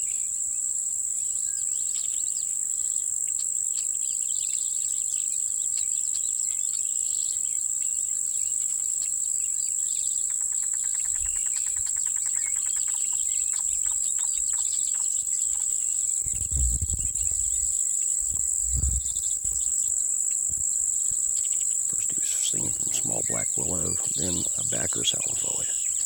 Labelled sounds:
Bell's Vireo (Vireo bellii)
- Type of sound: song